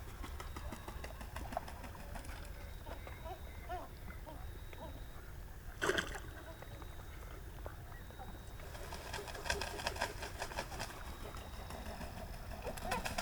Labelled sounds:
Black-faced Cormorant (Phalacrocorax fuscescens)
- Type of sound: call